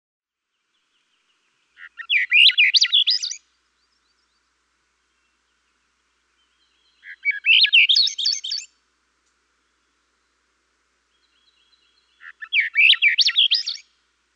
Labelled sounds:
Swainson's Thrush (Catharus ustulatus)
- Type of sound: song
- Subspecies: incanus
- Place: Healy, Denali, Alaska, United States
- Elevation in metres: 420
- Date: 2016-06-07 07:00